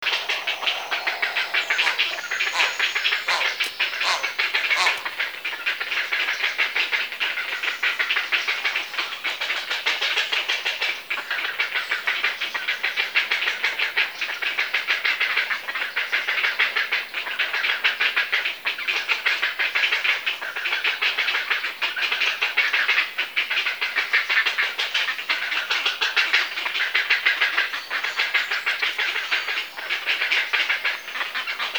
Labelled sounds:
Grey Heron (Ardea cinerea)
- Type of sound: begging call, call, flight call
- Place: Grünsink (near Hofstetten), Landsberg am Lech, Oberbayern, Bayern, Germany
- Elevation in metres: 650
- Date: 2016-04-20 08:18
- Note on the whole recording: Same location and scenery as in XC261369 in 2015. Mostly begging calls of nestligs are to hear, from 7:20 - 7:47 only adults